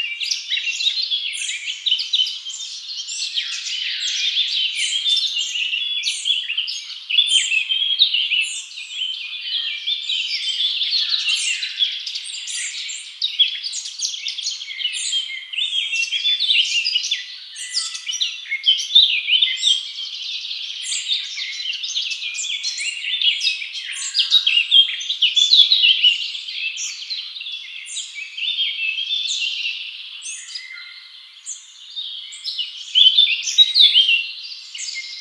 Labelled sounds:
Spotted Flycatcher (Muscicapa striata)
- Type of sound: song